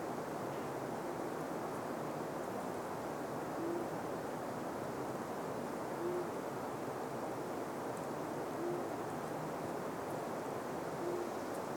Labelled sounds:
Long-eared Owl (Asio otus)
- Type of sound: song